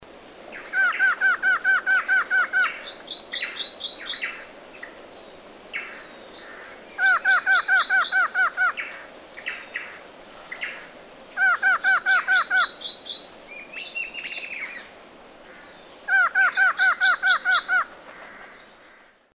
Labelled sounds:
Rufous-crowned Greenlet (Hylophilus poicilotis)
- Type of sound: song
- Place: Reserva Volta Velha, Itapoá, SC, Brazil
- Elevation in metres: 10
- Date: 2001-07-26 09:53
- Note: Low coastal forest on white sand